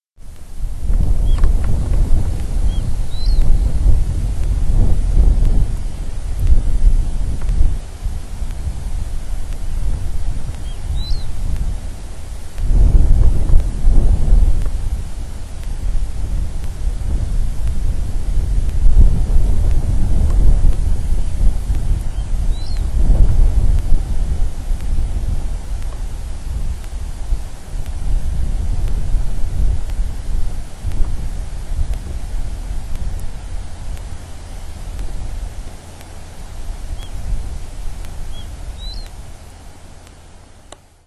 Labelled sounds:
Grey Monjita (Nengetus cinereus)
- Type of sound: subsong
- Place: Colonia Itapebí-Departamento de Salto, Uruguay
- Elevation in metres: 110
- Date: 2020-08-22 10:30